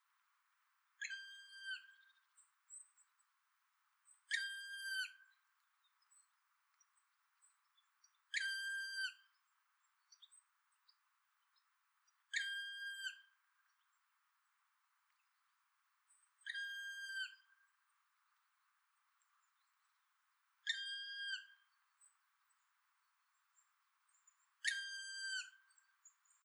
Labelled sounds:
Black Woodpecker (Dryocopus martius)
- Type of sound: call
- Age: adult
- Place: Dahme-Spreewald (near Heidesee), Brandenburg, Germany
- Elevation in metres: 40
- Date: 2023-12-26 11:21